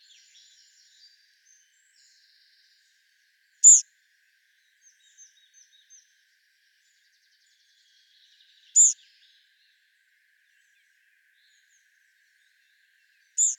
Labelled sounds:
Tree Pipit (Anthus trivialis)
- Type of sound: call